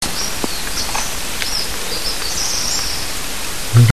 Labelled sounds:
Yellow-bellied Chat-Tyrant (Silvicultrix diadema)
- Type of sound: song
- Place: Lepipuerto, Serrania de los Yariguies, Colombia
- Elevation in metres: 2900